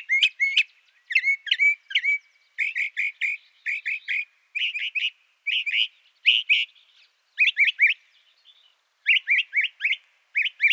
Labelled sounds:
Northern Mockingbird (Mimus polyglottos)
- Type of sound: song